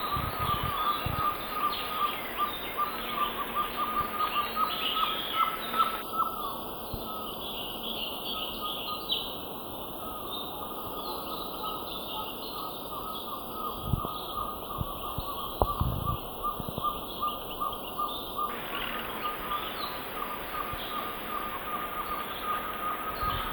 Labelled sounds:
Bar-tailed Trogon (Apaloderma vittatum)
- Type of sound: song
- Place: Vikongwa camp and general area, Ndundulu, Udzungwa Mts, Tanzania
- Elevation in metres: 1540
- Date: 2018-11-04 12:52
- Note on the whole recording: Volume increase applied using Audacity. Also, the plugin "band-stop-filter" - used three times - two different frequency areas. At least two birds in a duet